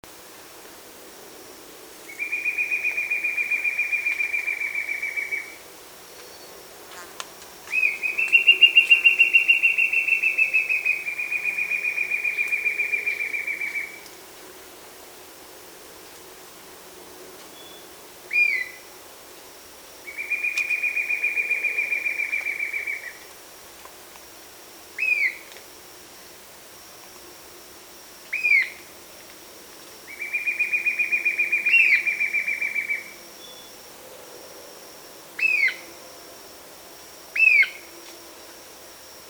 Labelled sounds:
Western Fire-eye (Pyriglena maura)
- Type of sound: call, song
- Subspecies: maura
- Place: Comodoro, Mato Grosso, Brazil
- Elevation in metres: 550
- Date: 2003-04-02 07:34
- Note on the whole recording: Campinarana